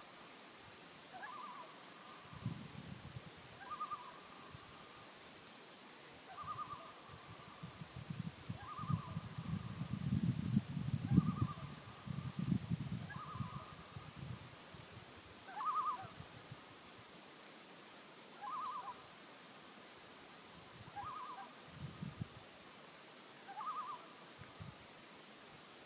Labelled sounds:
Common Loon (Gavia immer)